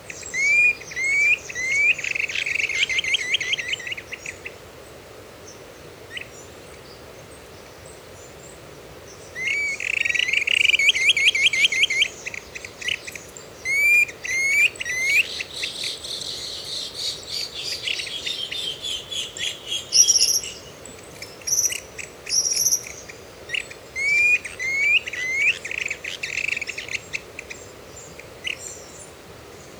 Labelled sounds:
Planalto Tyrannulet (Phyllomyias fasciatus)
- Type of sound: call, song
- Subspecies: brevirostris
- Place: Pousada dos Lobos, Itamonte, Minas Gerais, Brazil
- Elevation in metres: 1800
- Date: 2023-02-20 06:40